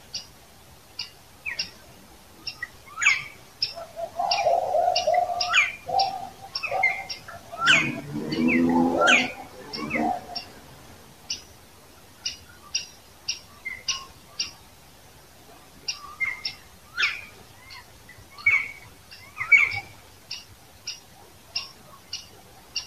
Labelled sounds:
Black Woodpecker (Dryocopus martius)